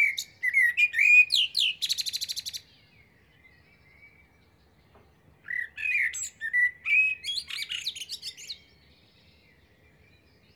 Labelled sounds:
Common Blackbird (Turdus merula)
- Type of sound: song